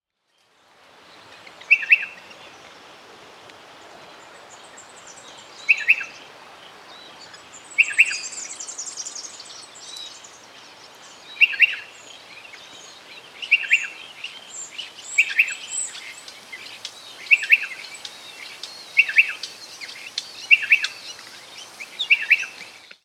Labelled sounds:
Striated Pardalote (Pardalotus striatus)
- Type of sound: song
- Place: Cecil Hoskins Nature Reserve, Bowral, New South Wales, Australia
- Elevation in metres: 650
- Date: 2015-10-09 13:30